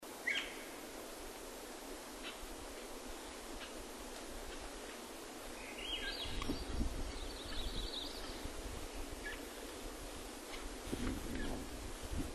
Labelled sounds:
Canada Jay (Perisoreus canadensis)
- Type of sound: call
- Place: Near Horse Lake, Cariboo, British Columbia, Canada
- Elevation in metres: 1100
- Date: 2010-06-18 07:30